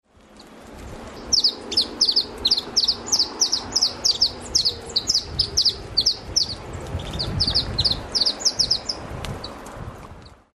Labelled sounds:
Glossy Flowerpiercer (Diglossa lafresnayii)
- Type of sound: song
- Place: Parque Nacional Cayambe Coca - Laguna San Marcos, Ecuador
- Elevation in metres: 3500
- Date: 2012-08-16 06:30